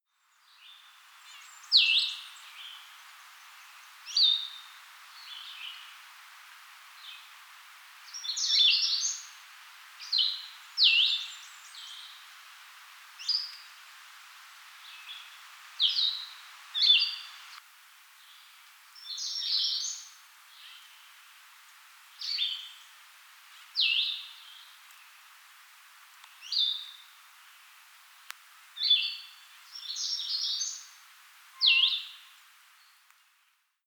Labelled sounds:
Blue-headed Vireo (Vireo solitarius)
- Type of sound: song
- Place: Locust Spring, Blue Grass, Highland County, Virginia, United States
- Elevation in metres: 1100
- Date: 2017-06-03 10:50